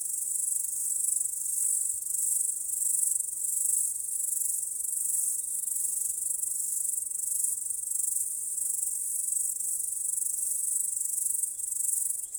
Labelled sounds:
Calabrian Green Bush-cricket (Tettigonia silana)
- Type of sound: calling song